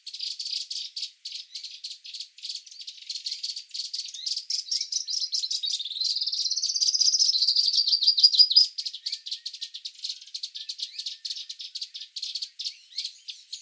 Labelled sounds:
Pale-legged Warbler (Myiothlypis signata)
- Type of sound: call, song
- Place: Santuario Historico Machu Picchu, Urubamba, Cuzco, Peru
- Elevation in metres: 2300
- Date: 2015-05-18 08:30